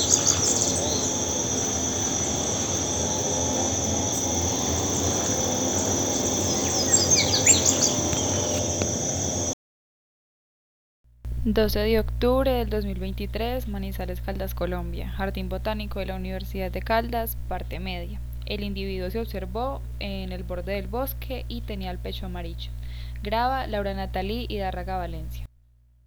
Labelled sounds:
Yellow-bellied Seedeater (Sporophila nigricollis)